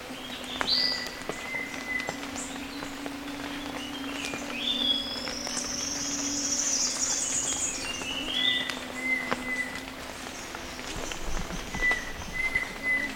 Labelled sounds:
Three-striped Warbler (Basileuterus tristriatus)